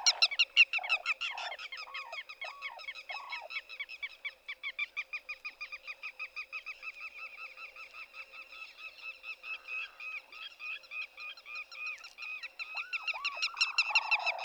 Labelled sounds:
Red-wattled Lapwing (Vanellus indicus)
- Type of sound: call